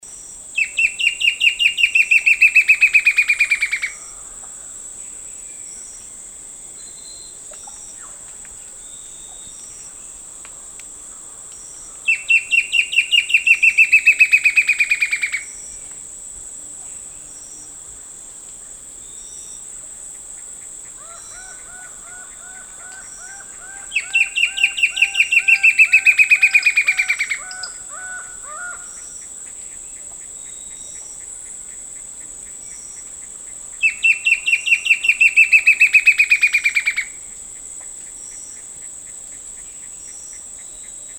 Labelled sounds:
Black-tailed Antbird (Myrmoborus melanurus)
- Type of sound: song
- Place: Santa Rita, Río Yavarí, Loreto, Peru
- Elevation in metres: 50
- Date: 2007-12-23 08:48
- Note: Male, at the edge of flooded varzea. Response to playback